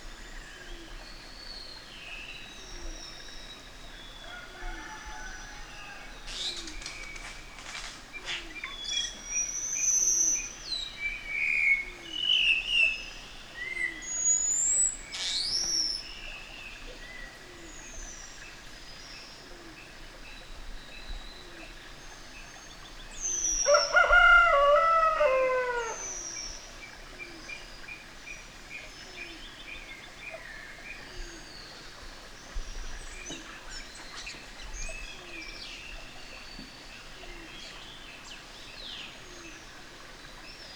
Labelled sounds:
Taiwan Whistling Thrush (Myophonus insularis)
- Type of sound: song